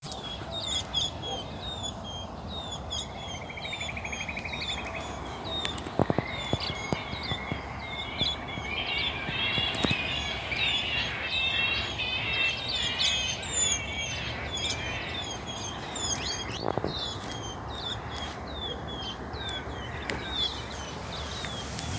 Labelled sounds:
Canary White-eye (Zosterops luteus)
- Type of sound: begging call
- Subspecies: luteus
- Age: adult
- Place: Charles Darwin University, Darwin Municipality, Northern Territory, Australia
- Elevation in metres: 10
- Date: 2021-04-25 07:41
- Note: immature begging for food while in foraging flock; some Flying Fox noise in background